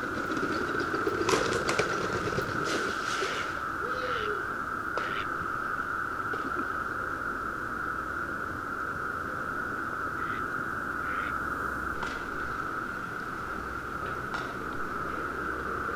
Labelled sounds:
Long-eared Owl (Asio otus)